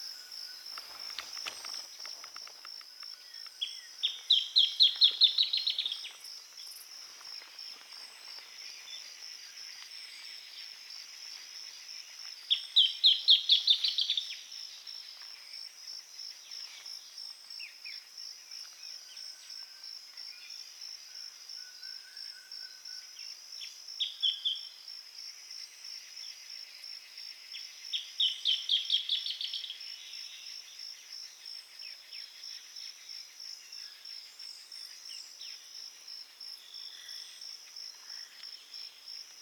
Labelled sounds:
Striated Antbird (Drymophila devillei)
- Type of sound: song
- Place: Apolo (near Pogije), Franz Tamayo, Departamento de La Paz, Bolivia
- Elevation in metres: 1300
- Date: 2021-12-10 09:30